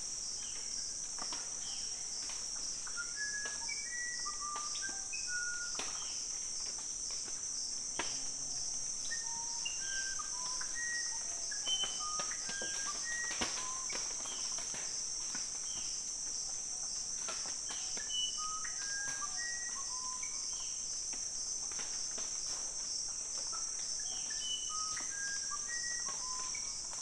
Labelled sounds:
Musician Wren (Cyphorhinus arada)
- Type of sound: song